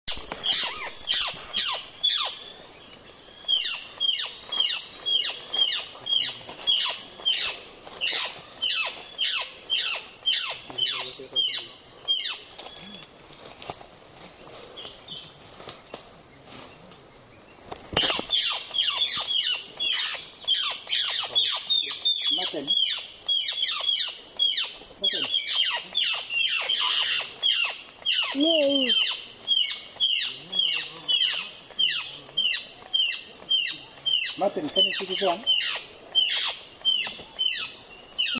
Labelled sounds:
Song Parrot (Geoffroyus heteroclitus)
- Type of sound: voices
- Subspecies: hyacinthinus
- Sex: male
- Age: adult
- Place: Rennell Island (near Kangua), Rennell and Bellona Province, Solomon Islands
- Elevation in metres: 30
- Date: 2015-05-09 09:00
- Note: Perched in tree in forest and very vocal